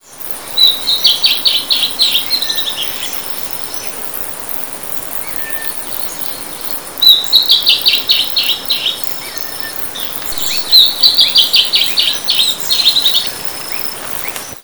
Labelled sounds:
Bertoni's Antbird (Drymophila rubricollis)
- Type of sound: song